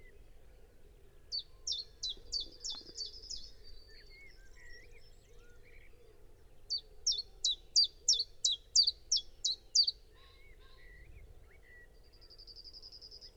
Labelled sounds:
Common Chiffchaff (Phylloscopus collybita)
- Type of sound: song
- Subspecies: collybita
- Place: Ryedale District (near Helperthorpe), North Yorkshire, England, United Kingdom
- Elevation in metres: 80
- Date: 2023-04-08 07:03